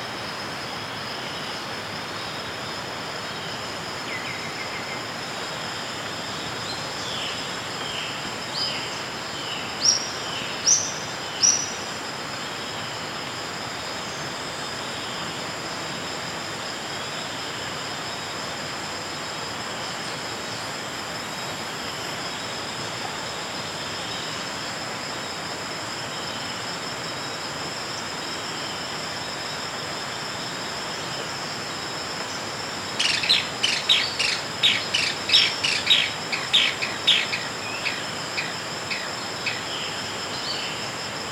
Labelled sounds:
Golden-winged Tody-Flycatcher (Poecilotriccus calopterus)
- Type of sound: call